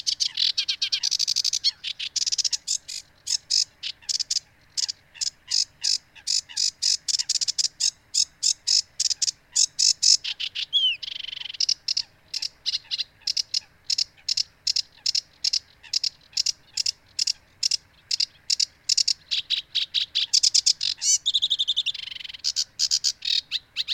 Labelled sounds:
Sedge Warbler (Acrocephalus schoenobaenus)
- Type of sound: song